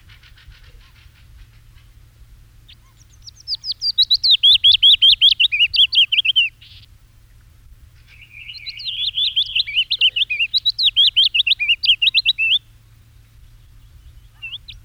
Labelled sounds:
Willow Warbler (Phylloscopus trochilus)
- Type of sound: song